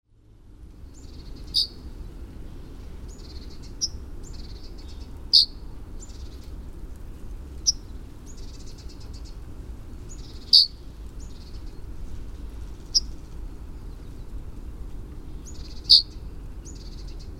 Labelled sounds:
Yellowhammer (Emberiza citrinella)
- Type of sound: call
- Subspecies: citrinella
- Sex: male
- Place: Hestehaven, Moesgård, Højbjerg, Aarhus Municipality, Central Denmark Region, Denmark
- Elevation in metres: 30
- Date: 2012-03-04 17:30
- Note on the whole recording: At the edge of forest and farmland